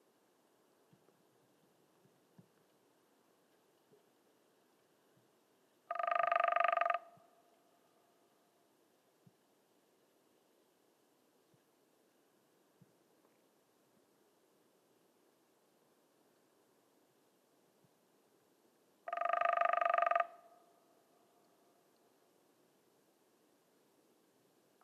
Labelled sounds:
Arizona Woodpecker (Leuconotopicus arizonae)
- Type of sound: drumming